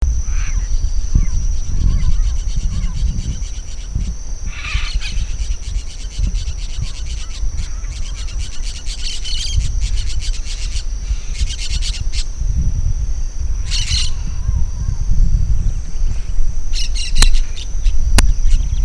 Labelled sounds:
Tui Parakeet (Brotogeris sanctithomae)
- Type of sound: call
- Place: Ramal Seringal Cachoeira, Xapuri, Acre, Brazil
- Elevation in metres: 260
- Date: 2013-06-22 07:30